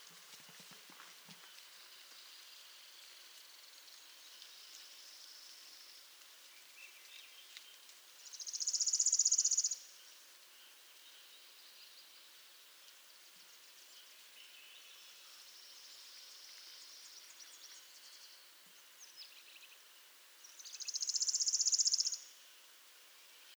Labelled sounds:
Palm Warbler (Setophaga palmarum)
- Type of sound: song